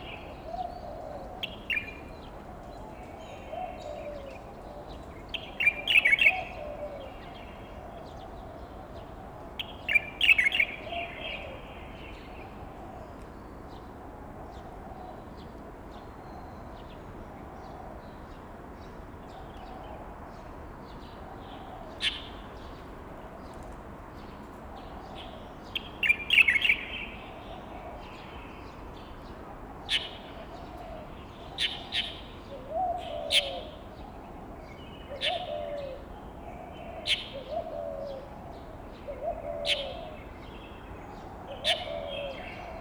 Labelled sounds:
Light-vented Bulbul (Pycnonotus sinensis)